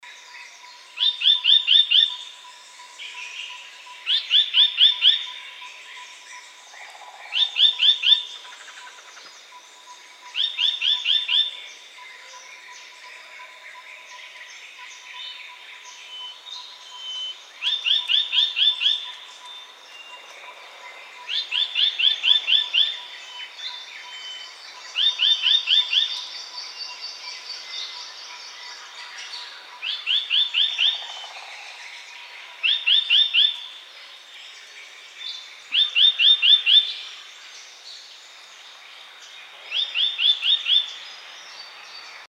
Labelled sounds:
Black-collared Apalis (Oreolais pulcher)
- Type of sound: song
- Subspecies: pulcher
- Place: Rondo Retreat garden and nearby trail system, Kakamega Forest, Kakamega County, Kenya
- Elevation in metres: 1600
- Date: 2018-11-22 08:04